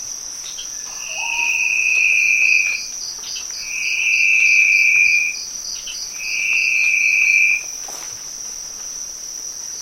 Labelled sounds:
Moluccan Monarch (Symposiachrus bimaculatus)
- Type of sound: song
- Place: Weda, Central Halmahera, North Maluku, Indonesia
- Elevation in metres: 80
- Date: 2015-10-02 10:00